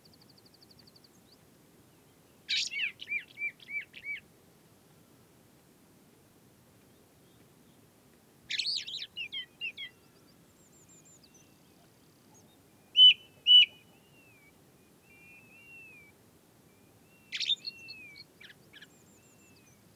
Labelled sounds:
Ring Ouzel (Turdus torquatus)
- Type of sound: song